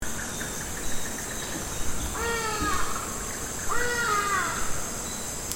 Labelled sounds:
Hadada Ibis (Bostrychia hagedash)
- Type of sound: flight call, song
- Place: Lobeke National park, in the trail to Gran savanna, Cameroon
- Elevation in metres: 440
- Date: 2019-03-14 10:00
- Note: I heard and saw a male flying over the canopy of forest interior. Distance, was 40 meters for me